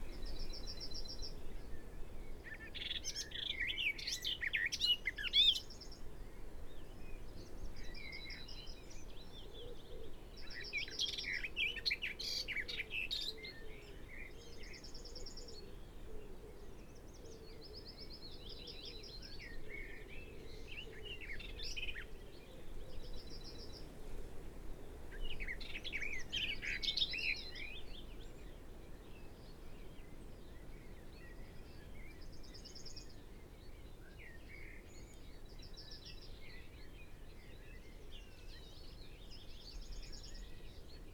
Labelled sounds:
Garden Warbler (Sylvia borin)
- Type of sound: song
- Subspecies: borin
- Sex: male
- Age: adult
- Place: Ryedale District (near West Lutton), North Yorkshire, England, United Kingdom
- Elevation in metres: 100
- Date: 2021-05-09 07:14
- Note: Garden warbler song ... dpa 4060s in parabolic to MixPre3 ... not edited ... background noise